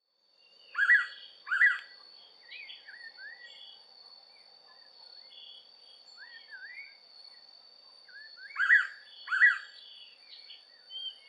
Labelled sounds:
Blue-winged Pitta (Pitta moluccensis)
- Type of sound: song
- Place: Nong Pen (track north), Vientiane Prefecture, Laos
- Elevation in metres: 180
- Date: 2023-05-20 07:00
- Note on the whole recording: Singing in degraded woodland, assumed to be a migrant passing through; same as XC802452 and XC802454